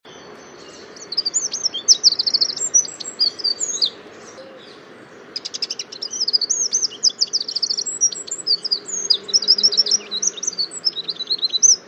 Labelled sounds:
Eurasian Wren (Troglodytes troglodytes)
- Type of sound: song
- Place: Genoa (near Genova), Città Metropolitana di Genova, Liguria, Italy
- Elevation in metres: 140
- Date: 2021-03-06 11:30